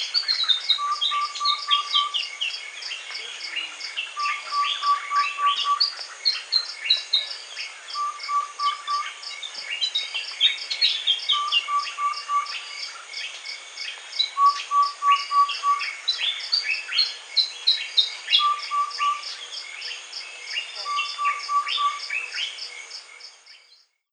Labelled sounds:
White-spotted Flufftail (Sarothrura pulchra)
- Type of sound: song